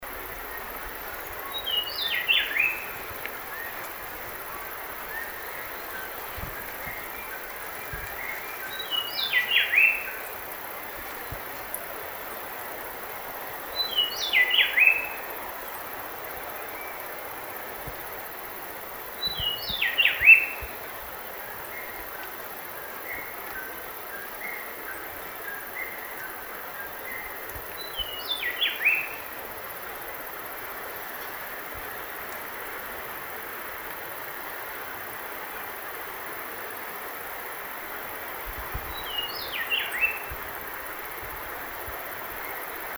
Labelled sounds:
Spot-breasted Wren (Pheugopedius maculipectus)
- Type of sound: song
- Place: Santa Cruz de Yojoa, Santa Cruz de Yojoa, Departamento de Cortés (Ecofinca Luna del Puente), Honduras
- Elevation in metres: 650
- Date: 2019-08-04 16:30
- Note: Grabado con Olympus LS-P4 sin micrófono externo